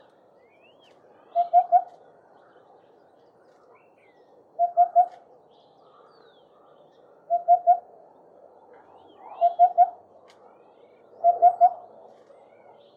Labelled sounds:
African Hoopoe (Upupa africana)
- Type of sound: song
- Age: adult
- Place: 12 Willeton Road (near Grahamstown), Western District, Eastern Cape, South Africa
- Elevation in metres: 600
- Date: 2021-06-05 08:30
- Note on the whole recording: Bird heard singing from a low tree in a suburban garden in the early morning in early winter